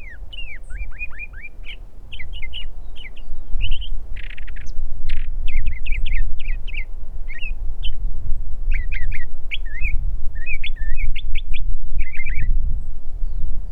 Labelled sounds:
Northern Mockingbird (Mimus polyglottos)
- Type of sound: song